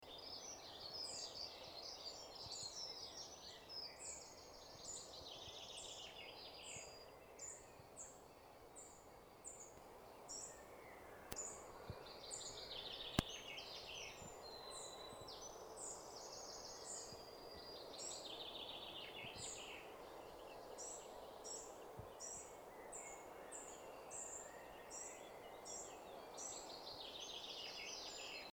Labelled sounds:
Spotted Flycatcher (Muscicapa striata)
- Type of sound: song
- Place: East Northamptonshire District (near Warmington), Northamptonshire, England, United Kingdom
- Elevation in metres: 70
- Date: 2011-06-11 04:30